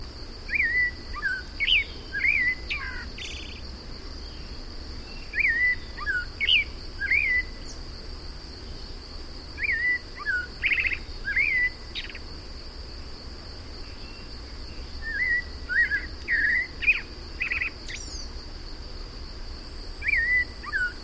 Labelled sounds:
Rufous-backed Thrush (Turdus rufopalliatus)
- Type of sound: song
- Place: CAmino a los limones Tlayecac Morelos, Mexico
- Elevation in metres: 1400
- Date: 2016-07-12 19:30